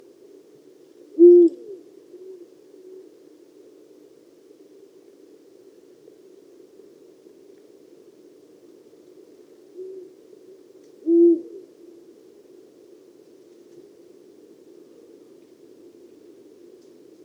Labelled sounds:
Eurasian Eagle-Owl (Bubo bubo)
- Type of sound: song
- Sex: male
- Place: Arrondissement d'Arles (near Saint-Rémy-de-Provence), Bouches-du-Rhone, Provence-Alpes-Côte d'Azur, France
- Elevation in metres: 260
- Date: 2022-02-12 18:00